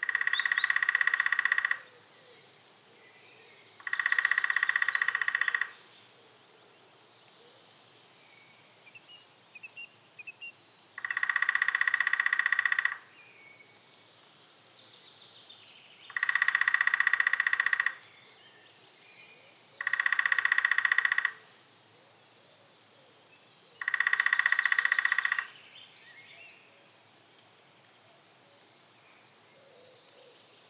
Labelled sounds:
Lesser Spotted Woodpecker (Dryobates minor)
- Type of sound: drumming